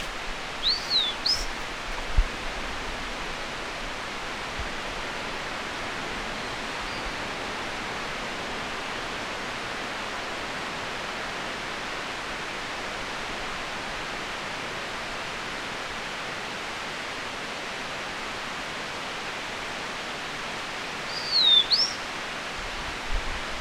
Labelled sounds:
Ruddy-tailed Flycatcher (Terenotriccus erythrurus)
- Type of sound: song
- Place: Rincon Mosquito, Mingueo, Dibulla, La Guajira, Colombia
- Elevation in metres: 50
- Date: 2016-12-19 9:19